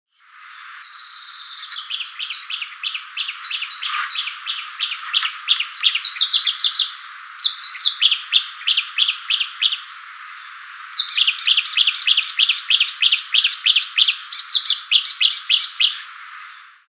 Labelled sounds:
Grey Apalis (Apalis cinerea)
- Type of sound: call, song
- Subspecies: cinerea
- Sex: female, male
- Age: juvenile
- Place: Kitisuru, Nairobi, Kenya
- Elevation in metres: 1740
- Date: 2014-11-12 08:00
- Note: Family group of adult pair and two juveniles